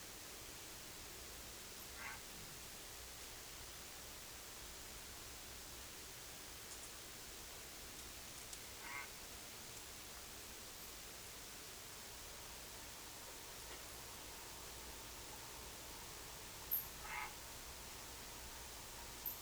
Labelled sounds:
Purple Heron (Ardea purpurea)
- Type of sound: nocturnal flight call
- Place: Guerfand, Saône-et-Loire, Bourgogne-Franche-Comté, France
- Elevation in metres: 200
- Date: 2020-09-01 00:00